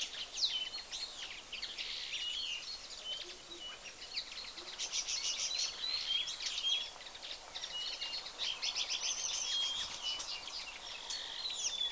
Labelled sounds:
Common Linnet (Linaria cannabina)